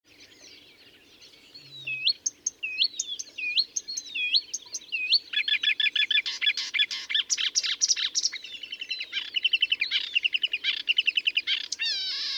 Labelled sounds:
Marsh Warbler (Acrocephalus palustris)
- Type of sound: song
- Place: Kilja, Såtenäs, Västra Götaland, Sweden
- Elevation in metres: 50
- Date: 2014-06-10 04:13